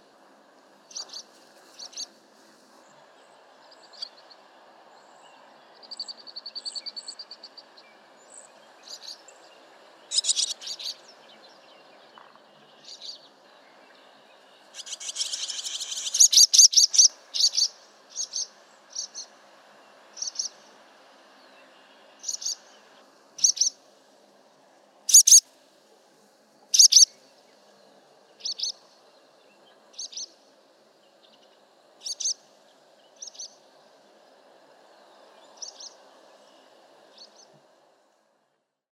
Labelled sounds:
Barn Swallow (Hirundo rustica)